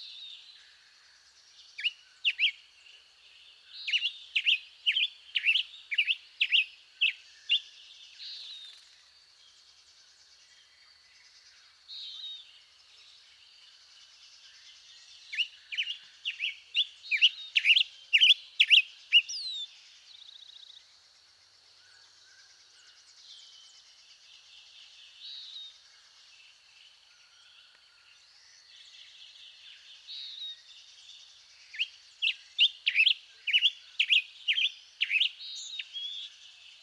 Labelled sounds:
Hepatic Tanager (Piranga hepatica)
- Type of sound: song